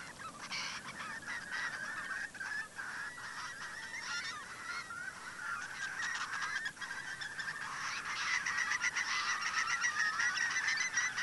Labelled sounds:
Eurasian Whimbrel (Numenius phaeopus)
- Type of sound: chatter